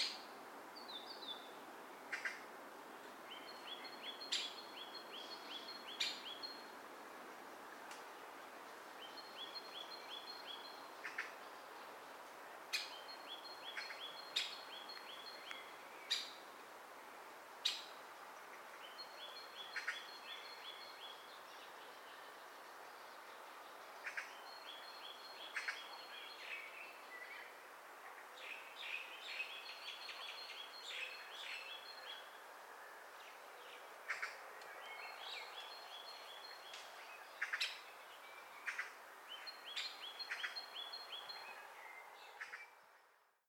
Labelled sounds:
White-winged Woodpecker (Dendrocopos leucopterus)
- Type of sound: call